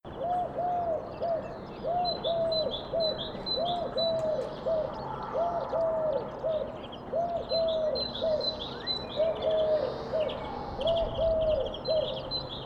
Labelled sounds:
Eurasian Collared Dove (Streptopelia decaocto)
- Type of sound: song
- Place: Gedser, Danmarksgade, Denmark
- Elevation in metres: 8
- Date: 2010-04-07 10:01